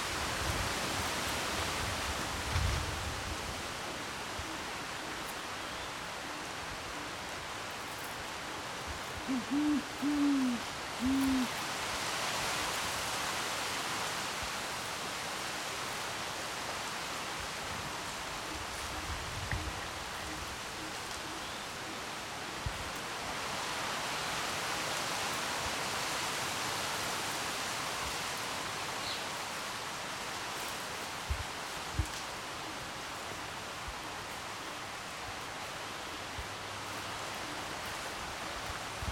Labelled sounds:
Great Horned Owl (Bubo virginianus)
- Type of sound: song